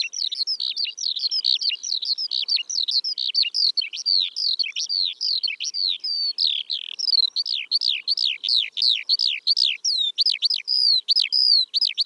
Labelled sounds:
Eurasian Skylark (Alauda arvensis)
- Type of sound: song
- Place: Kabansky District, Buryatiya Republits, Russian Federation
- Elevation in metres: 460
- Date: 2019-06-22 05:00